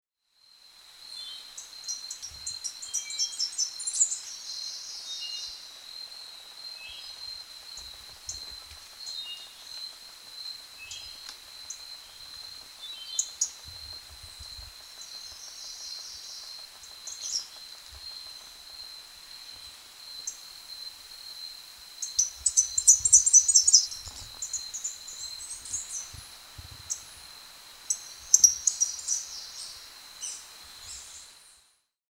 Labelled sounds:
Three-striped Warbler (Basileuterus tristriatus)
- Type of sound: call
- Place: La Romera near Medellin, Antioquia, Colombia
- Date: 2011-02-05 06:30